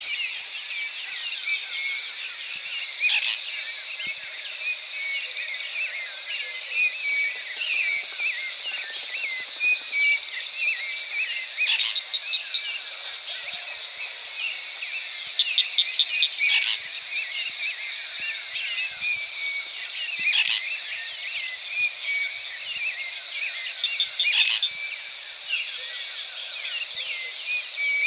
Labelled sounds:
Small-headed Elaenia (Elaenia sordida)
- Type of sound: dawn song
- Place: Estação Ecológica de Bananal, Bananal, São Paulo, Brazil
- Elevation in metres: 1400
- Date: 2012-11-03 05:47